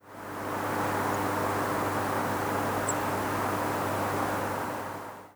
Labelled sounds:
Song Thrush (Turdus philomelos)
- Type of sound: nocturnal flight call
- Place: Tartu, Tartu City, Tartu maakond, Estonia
- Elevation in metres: 70
- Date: 2019-09-17 00:00